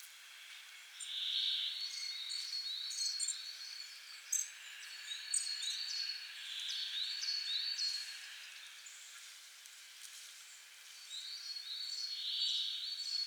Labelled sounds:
Dark-sided Flycatcher (Muscicapa sibirica)
- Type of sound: call